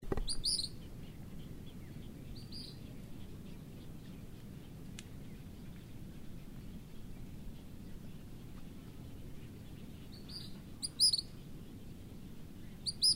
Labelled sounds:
Grey Kingbird (Tyrannus dominicensis)
- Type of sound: song
- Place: Boca de Camarones, La Guajira, Colombia
- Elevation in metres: 0
- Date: 2016-08-04 09:43
- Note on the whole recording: Dos individuos. Muy vocales